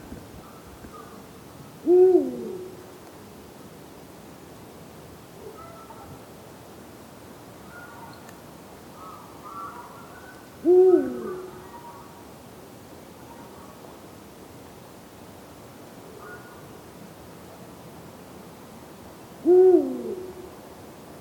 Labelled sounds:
Eurasian Eagle-Owl (Bubo bubo)
- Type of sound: song
- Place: Arrondissement Antwerpen (near Kalmthout), Antwerp, Flanders, Belgium
- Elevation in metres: 20
- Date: 2023-02-16 09:00